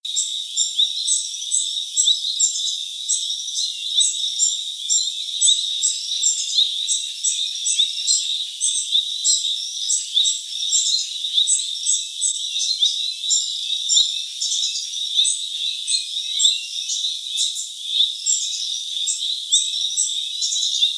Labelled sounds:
African Dusky Flycatcher (Muscicapa adusta)
- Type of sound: song
- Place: Chervemba-area_unspecified_meters, Ndundulu Forest, Udzungwa Mts, Tanzania
- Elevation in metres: 2130
- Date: 1991-12-01 05:32
- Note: Clean apart from frogs and insects - even faster than version than the previous and also with a few "cheerful" "chatters”!